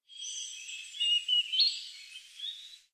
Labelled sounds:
Peruvian Tyrannulet (Zimmerius viridiflavus)
- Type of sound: call
- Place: Villa Rica-Oxapampa road, Pasco, Peru
- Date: 2008-08-03 07:00
- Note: ID certainty 100%. (Archiv. tape 536 side A track 93 seq. A)